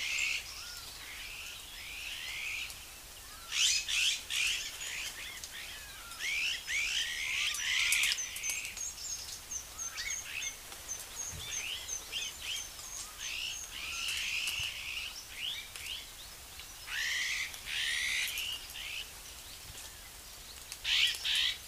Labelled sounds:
Iberian Magpie (Cyanopica cooki)
- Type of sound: call